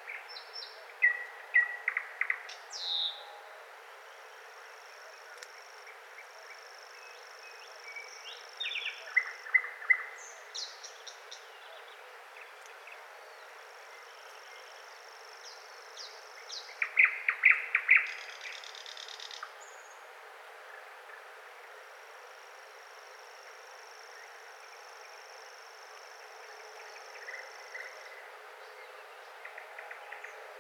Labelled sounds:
Thrush Nightingale (Luscinia luscinia)
- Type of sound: song